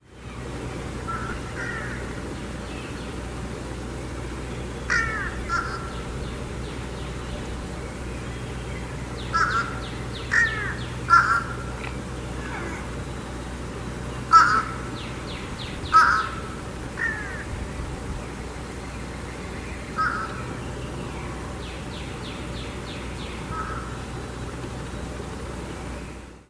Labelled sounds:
Fish Crow (Corvus ossifragus)
- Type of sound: call, flight call
- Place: Old Mill, Oxford, Sumner County, Kansas, United States
- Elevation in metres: 360
- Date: 2019-03-21 08:30
- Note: Flying over forest